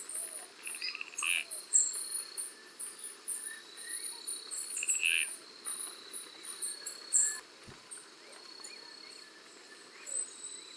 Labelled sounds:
Chestnut-crested Cotinga (Ampelion rufaxilla)
- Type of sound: call, song
- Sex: male
- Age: adult
- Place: Sacramento Alto, La Paz, BO, Bolivia
- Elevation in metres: 2500
- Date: 2023-12-26 12:37
- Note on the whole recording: several calls, we shortened the intermezzo's by about half